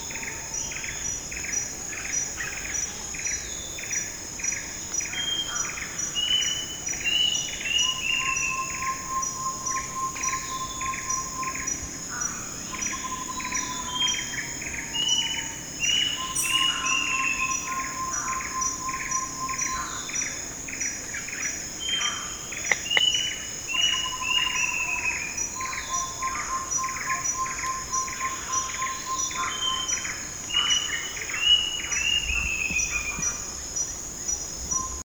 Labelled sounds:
Plaintive Cuckoo (Cacomantis merulinus)